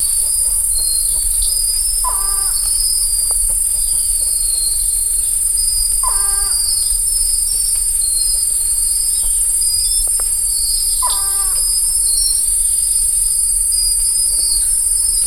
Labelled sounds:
Red-fronted Coua (Coua reynaudii)
- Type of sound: call
- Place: Bemanevika, Bealanana District, Mahajanga Province, Madagascar
- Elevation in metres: 1600
- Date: 2020-12-03 16:50
- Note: White-fronted Brown Lemur in the background. Lots of evening insect noise